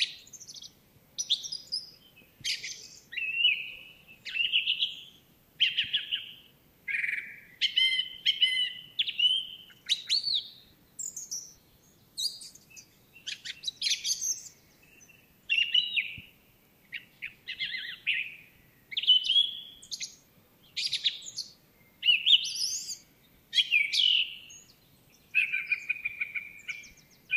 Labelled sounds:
Song Thrush (Turdus philomelos)
- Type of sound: song